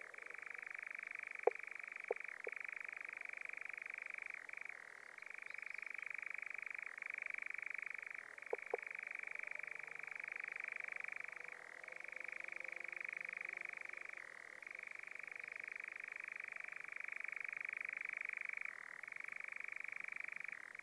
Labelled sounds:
European Nightjar (Caprimulgus europaeus)
- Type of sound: song